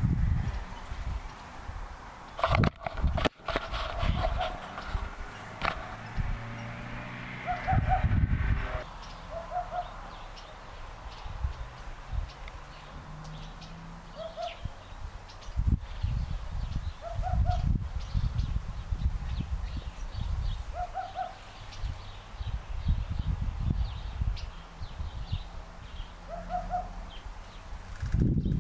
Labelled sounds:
African Hoopoe (Upupa africana)
- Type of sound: call